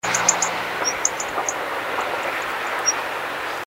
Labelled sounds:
Hodgson's Redstart (Phoenicurus hodgsoni)
- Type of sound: call
- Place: Paro Chuu, Bhutan
- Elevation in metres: 2400
- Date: 2012-11-02 14:00
- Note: Male seen here next to the river